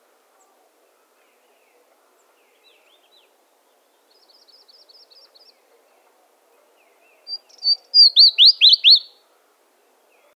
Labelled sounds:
Chestnut-crowned Bush Warbler (Cettia major)